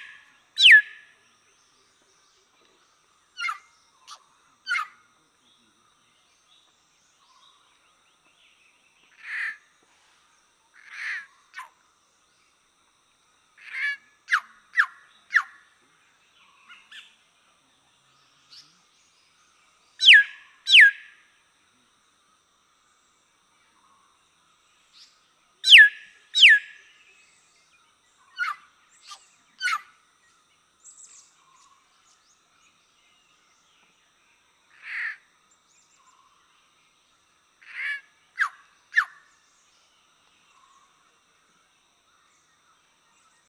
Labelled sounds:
Sri Lanka Hill Myna (Gracula ptilogenys)
- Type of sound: song